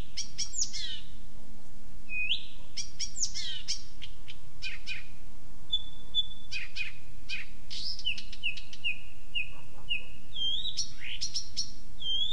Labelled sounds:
Blyth's Reed Warbler (Acrocephalus dumetorum)
- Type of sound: song